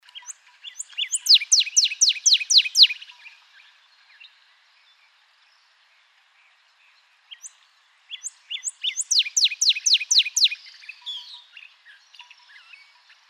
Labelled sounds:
Northern Cardinal (Cardinalis cardinalis)
- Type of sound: song
- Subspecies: affinis
- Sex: male
- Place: Presa Chiculi, Rio Yaqui, Sonora, Mexico
- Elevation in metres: 40
- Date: 2018-05-09 05:57
- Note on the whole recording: adult male from a high, exposed perch; mp3 heavily filtered for noisy Rio Mayo